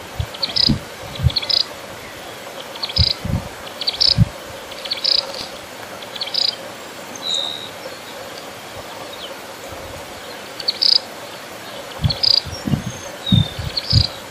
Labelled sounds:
Rufous-sided Pygmy Tyrant (Euscarthmus rufomarginatus)
- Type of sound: song
- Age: adult
- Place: Chapadão do Céu, Chapadão do Céu, Goiás, Brazil
- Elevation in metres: 850
- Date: 2019-11-15 10:19